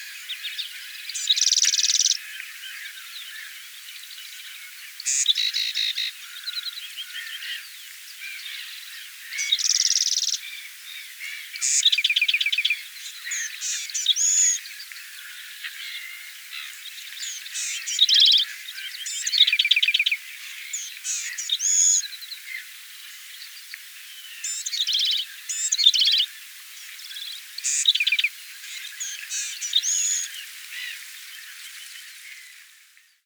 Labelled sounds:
Grass Wren (Cistothorus platensis)
- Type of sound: song